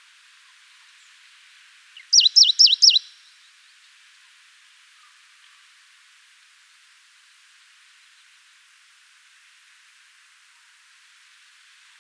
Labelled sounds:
Dusky Warbler (Phylloscopus fuscatus)
- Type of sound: song